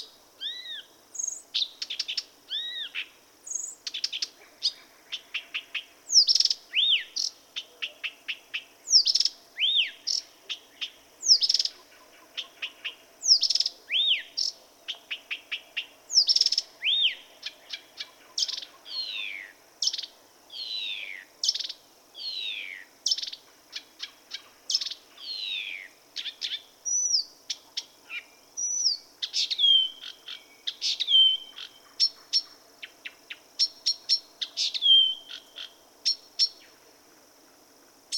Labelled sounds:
Blyth's Reed Warbler (Acrocephalus dumetorum)